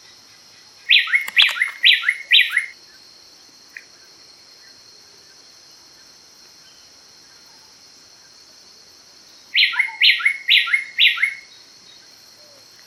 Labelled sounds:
Buff-breasted Wren (Cantorchilus leucotis)
- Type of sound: song
- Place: Taquaral de Goiás, Taquaral de Goiás, Goiás, Brazil
- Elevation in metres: 750
- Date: 2022-03-03 6:32